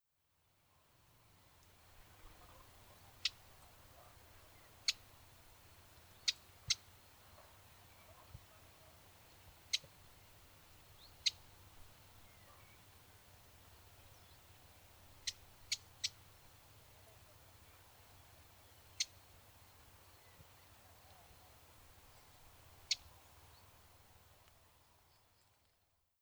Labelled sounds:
Subalpine Warbler (Sylvia cantillans)
- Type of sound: alarm call
- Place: Villa Passo, TE, Italy
- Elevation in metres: 600
- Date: 2019-05-09 16:30